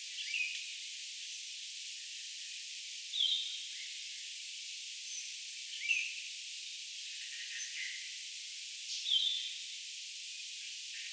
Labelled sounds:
Slender-billed Starling (Onychognathus tenuirostris)
- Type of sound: call